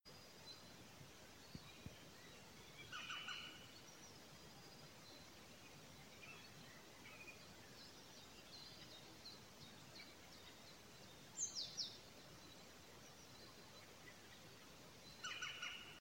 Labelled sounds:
European Green Woodpecker (Picus viridis)
- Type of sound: call
- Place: Klakar, Općina Klakar, Brodsko-posavska županija, Croatia
- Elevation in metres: 90
- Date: 2021-04-07 12:00
- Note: two birds foraging and flying around